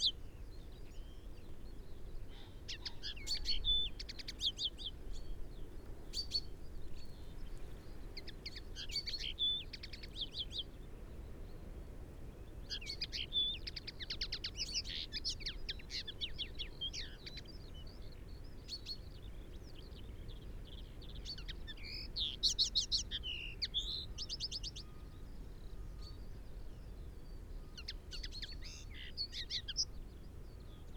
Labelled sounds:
Common Linnet (Linaria cannabina)
- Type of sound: song
- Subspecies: cannabina
- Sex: male
- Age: adult
- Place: Ryedale District, (near Helperthorpe), North Yorkshire, England, United Kingdom
- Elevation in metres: 80
- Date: 2021-04-08 08:43